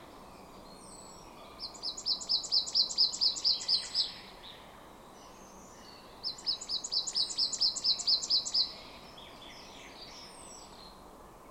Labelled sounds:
Coal Tit (Periparus ater)
- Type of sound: song